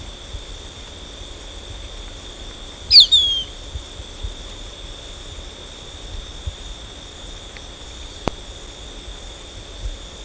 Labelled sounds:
Plumbeous Kite (Ictinia plumbea)
- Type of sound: call
- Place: Noel Kempff Mercado National Park, Flor de Oro, Bolivia
- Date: 2002-11-07
- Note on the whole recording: Perch height 10 m. Distance to mike: 25 m. series of calls probably given by single adult in a tree, although other individuals were flying overhead. Habitat: Grassland. Ref: NKM13B